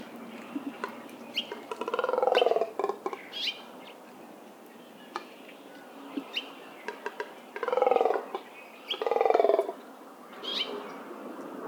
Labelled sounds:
Double-crested Cormorant (Nannopterum auritum)
- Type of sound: call
- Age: adult
- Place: Cassimer Bar, Okanogan County, Washington, United States
- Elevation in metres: 240
- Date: 2021-03-30 16:39
- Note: Bird in nest in a mixed nesting colony of Double-crested Cormorants and Great-blue Herons. In the colony Cormorants had the nests higher up and Heron's the lower nests